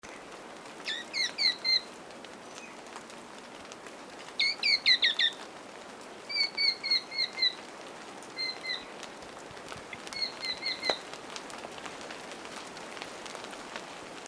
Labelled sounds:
Paramo Tapaculo (Scytalopus opacus)
- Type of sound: call
- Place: Papallacta Pass, Napo, Ecuador
- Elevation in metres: 3600
- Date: 2008-10-28 12:00
- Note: Given by male after playback of song. Inside a remnant Polylepis grove